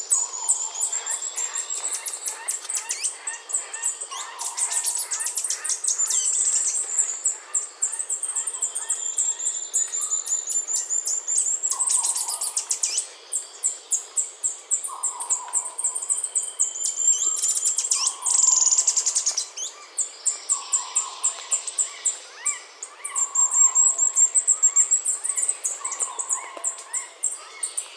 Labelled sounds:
Wedge-tailed Jery (Hartertula flavoviridis)
- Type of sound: song
- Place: Ranomafana trail, Ranomafana NP, Fianarantsoa Prov., Madagascar
- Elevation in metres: 800
- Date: 2007-11-21 08:30
- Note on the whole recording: Highly agitated in response to playback